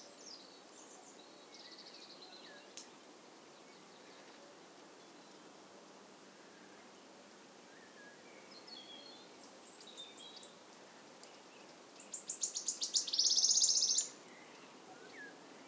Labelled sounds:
Wood Warbler (Phylloscopus sibilatrix)
- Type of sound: song